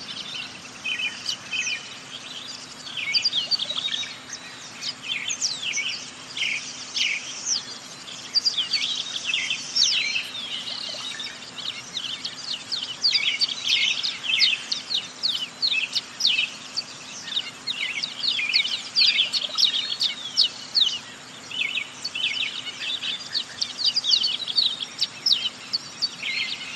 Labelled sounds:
Chestnut-bellied Seedeater (Sporophila castaneiventris)
- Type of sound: call, song
- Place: Tundayme (ECSA camp), Zamora Chinchipe, Ecuador
- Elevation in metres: 850
- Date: 2018-11-28 07:30